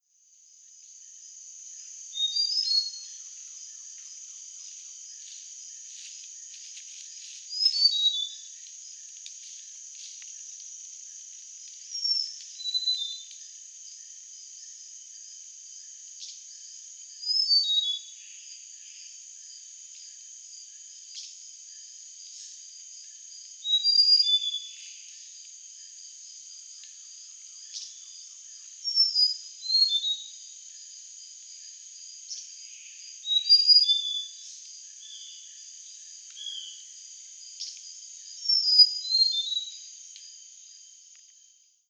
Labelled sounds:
Bornean Blue Flycatcher (Cyornis superbus)
- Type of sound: song
- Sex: male
- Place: nr. Lesan Protection Forest, Kabupaten Berau, Kalimantan Timur, Indonesia
- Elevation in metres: 90
- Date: 2019-06-24 08:00